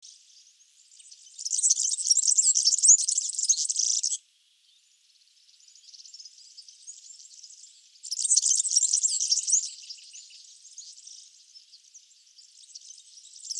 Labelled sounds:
European Serin (Serinus serinus)
- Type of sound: song
- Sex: male
- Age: adult
- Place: Banyuls-sur-Mer, Pyrénées-Orientales, Occitanie, France
- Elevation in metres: 240
- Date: 2020-03-03 10:30